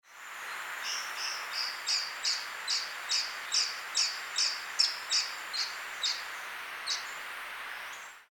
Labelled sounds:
Sclater's Tyrannulet (Phyllomyias sclateri)
- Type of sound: call
- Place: Aguas Calientes, Cuzco, Peru
- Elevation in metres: 2000
- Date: 2016-12-21